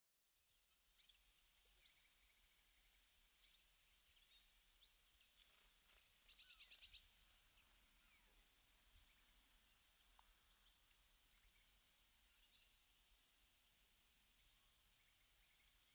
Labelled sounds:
Short-toed Treecreeper (Certhia brachydactyla)
- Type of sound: call
- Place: La Moraña (near Moraleja de Matacabras), Ávila, Castilla y León, Spain
- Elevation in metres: 800
- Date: 2021-02-07 11:30